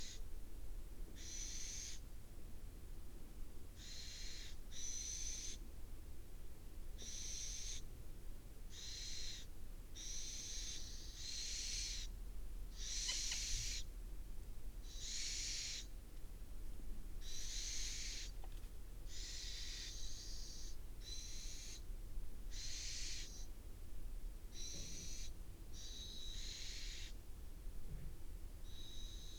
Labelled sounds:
Little Owl (Athene noctua)
- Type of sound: call
- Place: Ryedale District (near Helperthorpe), North Yorkshire, England, United Kingdom
- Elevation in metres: 70
- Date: 2017-07-03 22:43